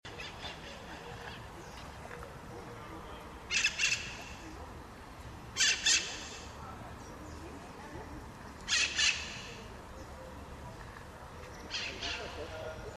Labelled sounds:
Red-masked Parakeet (Psittacara erythrogenys)
- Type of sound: call, flight call
- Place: Jardí Botànic de la Universitat de València, Comunidad Valenciana, Spain
- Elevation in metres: 20
- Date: 2019-06-23 19:09